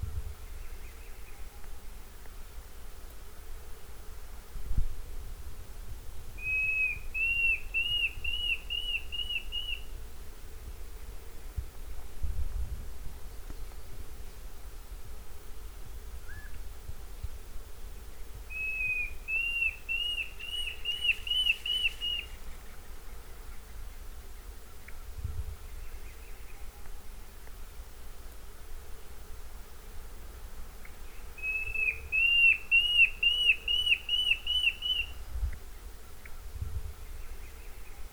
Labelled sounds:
Tufted Antshrike (Mackenziaena severa)
- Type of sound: song